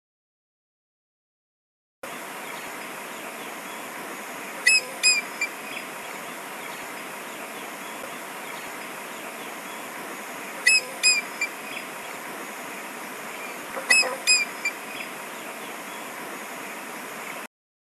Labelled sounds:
Whistling Heron (Syrigma sibilatrix)
- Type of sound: call
- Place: Finca San Jorge, Morelia/Caquetá, Colombia
- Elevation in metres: 240
- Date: 2020-11-08 10:30